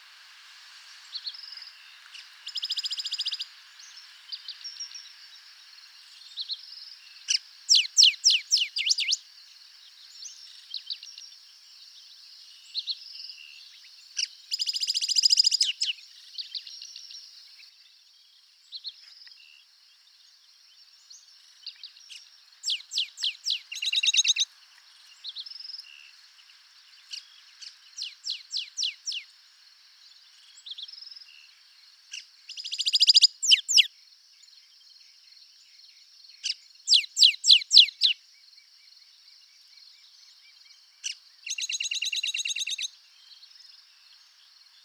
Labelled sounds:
Canyon Towhee (Melozone fusca)
- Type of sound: dawn song